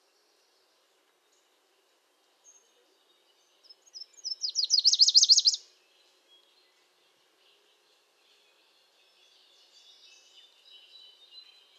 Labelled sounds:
Slate-throated Whitestart (Myioborus miniatus)
- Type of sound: song